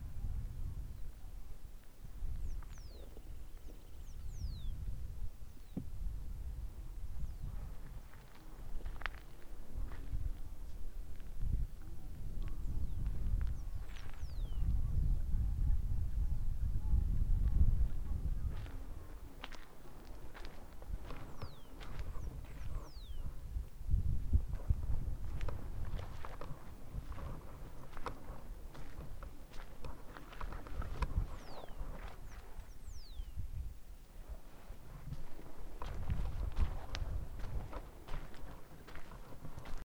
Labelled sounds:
Band-tailed Sierra Finch (Porphyrospiza alaudina)
- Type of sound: song